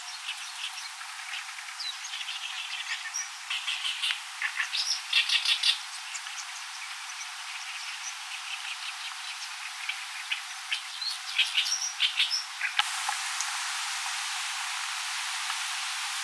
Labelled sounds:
Oriental Reed Warbler (Acrocephalus orientalis)
- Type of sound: call